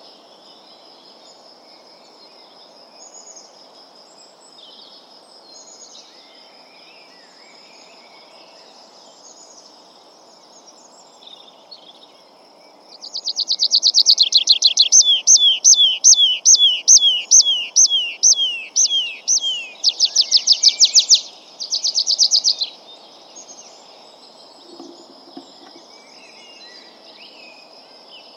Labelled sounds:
Tree Pipit (Anthus trivialis)
- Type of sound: song